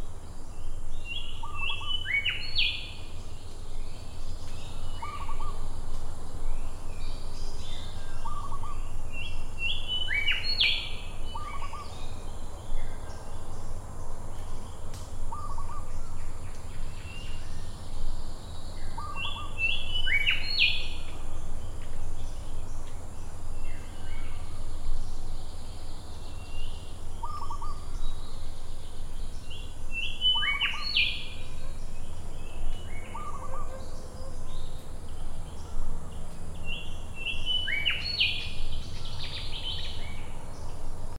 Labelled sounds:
Mangrove Whistler (Pachycephala cinerea)
- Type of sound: song